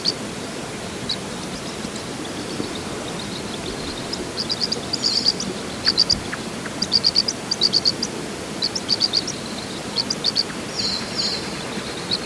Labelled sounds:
Scale-throated Earthcreeper (Upucerthia dumetaria)
- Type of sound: dawnsong